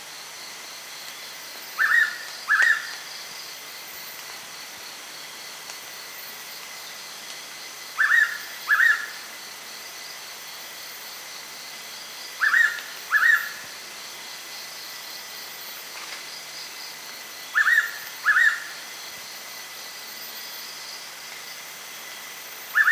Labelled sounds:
Blue-winged Pitta (Pitta moluccensis)
- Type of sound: song